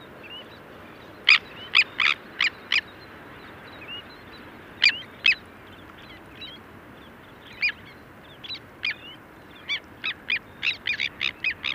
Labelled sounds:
Elegant Tern (Thalasseus elegans)
- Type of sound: flight call